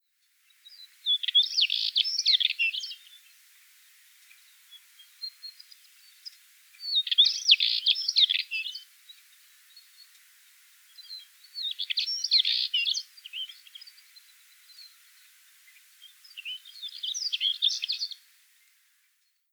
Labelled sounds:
African Stonechat (Saxicola torquatus)
- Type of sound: song
- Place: Klerksdorp, Southern DC, North West, South Africa
- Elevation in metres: 1400
- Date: 2019-06-28 06:30
- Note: This was while it was still dark. In area of grasslands and a few small dams